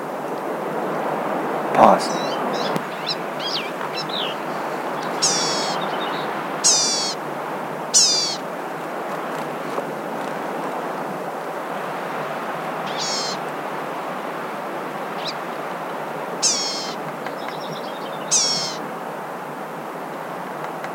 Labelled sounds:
Blue-grey Gnatcatcher (Polioptila caerulea)